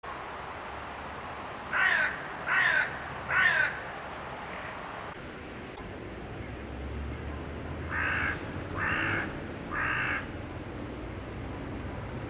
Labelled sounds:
Hooded Crow (Corvus cornix)
- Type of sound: call
- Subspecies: sharpii
- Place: Abchasia, Pizunda, Georgia
- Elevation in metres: 80
- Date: 2014-08-20 06:30